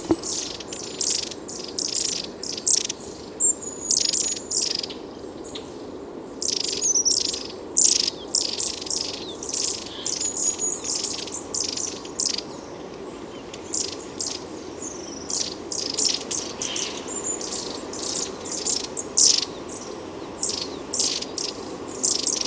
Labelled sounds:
Long-tailed Tit (Aegithalos caudatus)
- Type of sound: call
- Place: Jullouville, Manche, Normandie, France
- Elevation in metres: 100
- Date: 2021-12-17 15:30